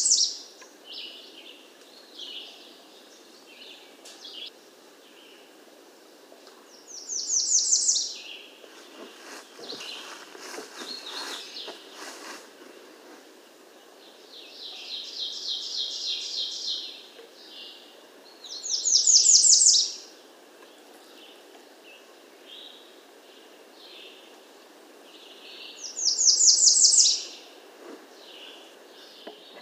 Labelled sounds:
American Redstart (Setophaga ruticilla)
- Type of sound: song